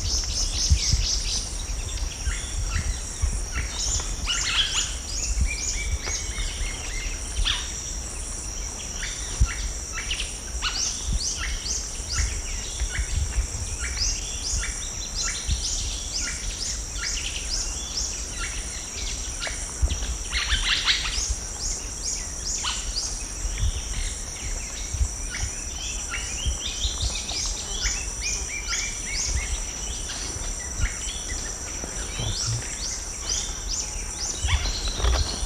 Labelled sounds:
Rufous-tailed Stipplethroat (Epinecrophylla erythrura)
- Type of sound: song